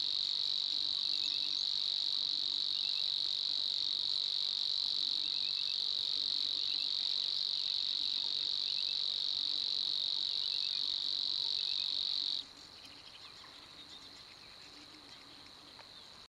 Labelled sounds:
Savi's Warbler (Locustella luscinioides)
- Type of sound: song